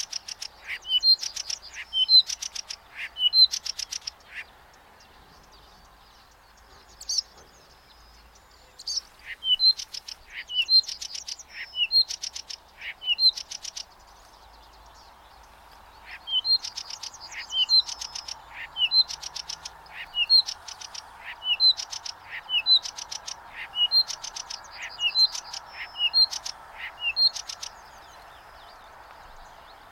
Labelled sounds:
Blyth's Reed Warbler (Acrocephalus dumetorum)
- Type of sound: song